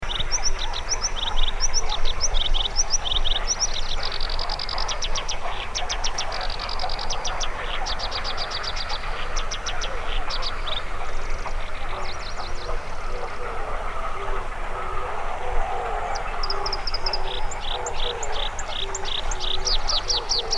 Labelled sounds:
Black-browed Reed Warbler (Acrocephalus bistrigiceps)
- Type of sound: song
- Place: Honghe National Nature Reserve, Heilongjiang, China
- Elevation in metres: 50
- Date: 2012-07-01 08:00